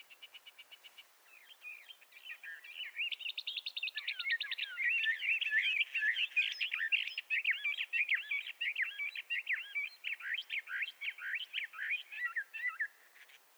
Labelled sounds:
Bendire's Thrasher (Toxostoma bendirei)
- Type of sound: song